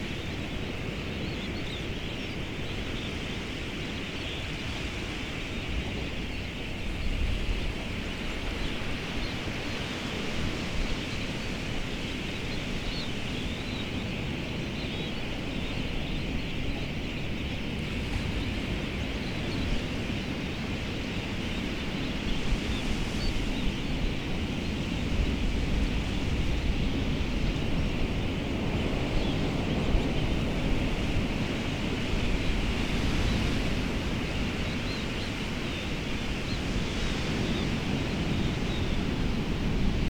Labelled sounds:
Dunlin (Calidris alpina)
- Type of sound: call
- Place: 8th Street Jetty, Avalon, Cape May County, New Jersey, United States
- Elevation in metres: 0
- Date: 2017-01-19 12:22